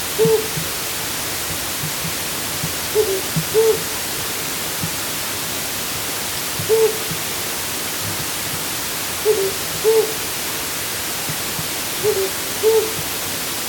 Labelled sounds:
Flammulated Owl (Psiloscops flammeolus)
- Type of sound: song